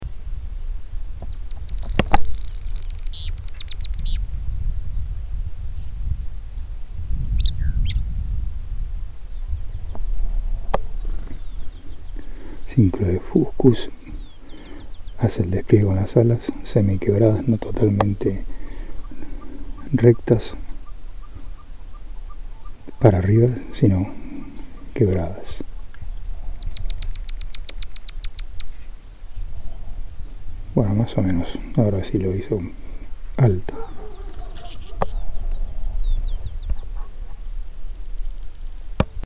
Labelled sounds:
Buff-winged Cinclodes (Cinclodes fuscus)
- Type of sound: call
- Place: Reserva 25 de Mayo (El Calafate), Santa Cruz, Argentina
- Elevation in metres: 800
- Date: 2016-12-10 00:00
- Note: López-Lanús (2019) Buff-winged Cinclodes. BLL491/008 (TDA)